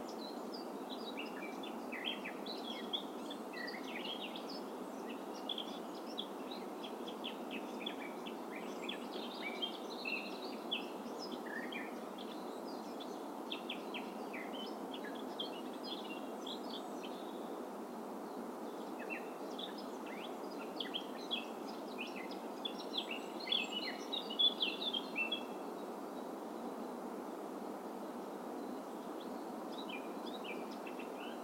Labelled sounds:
Eurasian Blackcap (Sylvia atricapilla)
- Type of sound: song